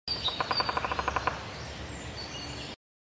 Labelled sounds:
Middle Spotted Woodpecker (Dendrocoptes medius)
- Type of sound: drumming
- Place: Germersheim (near Hördt), Karlsruhe, Rheinland-Pfalz, Germany
- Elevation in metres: 110
- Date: 2017-04-30 09:48